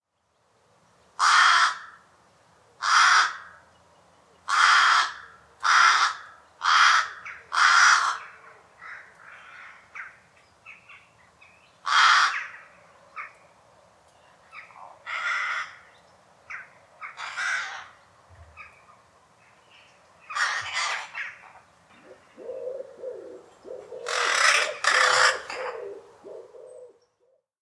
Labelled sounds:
Rook (Corvus frugilegus)
- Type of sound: alarm call, call
- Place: Vitaby, Simrishamn Municipality, Skåne län, Sweden
- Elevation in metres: 90
- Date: 2022-08-22 06:00